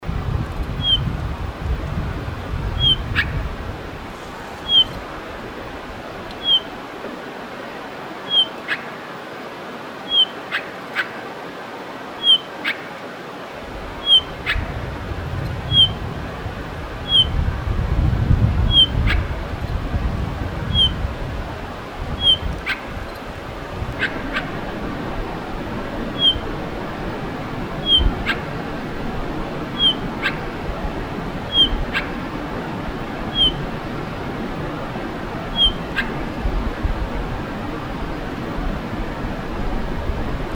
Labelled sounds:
Blue-capped Rock Thrush (Monticola cinclorhyncha)
- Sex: male
- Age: adult
- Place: Lingmethang, Mongar, Bhutan
- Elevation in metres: 1000
- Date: 2021-05-12 08:30